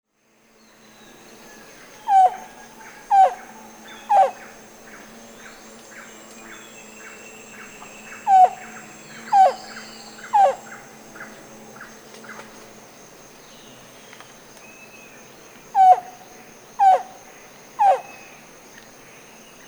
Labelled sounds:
Amazonian Antpitta (Hylopezus berlepschi)
- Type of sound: canto
- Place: Trilha do Simoxenops - Carajás, Parauapebas-PA, Pará, Brazil
- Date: 2017-05-13 10:15